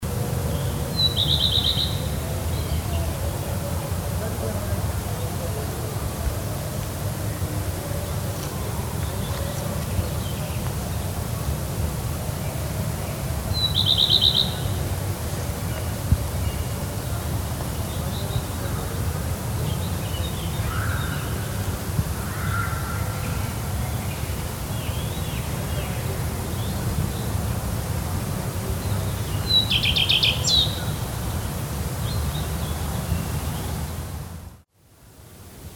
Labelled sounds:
Common Redstart (Phoenicurus phoenicurus)
- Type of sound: song
- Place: Dyrehaven, Denmark
- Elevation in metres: 5
- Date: 1982-05-22
- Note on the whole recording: Tape ref. 1B 237-261